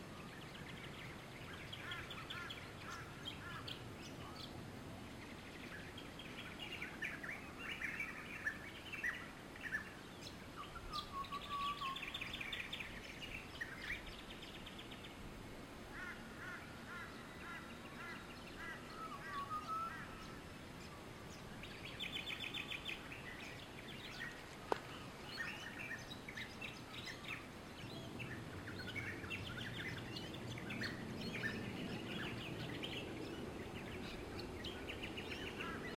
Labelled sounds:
Mangrove Honeyeater (Gavicalis fasciogularis)
- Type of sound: call